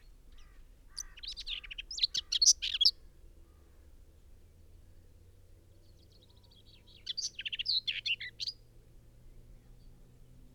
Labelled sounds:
Common Whitethroat (Curruca communis)
- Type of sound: song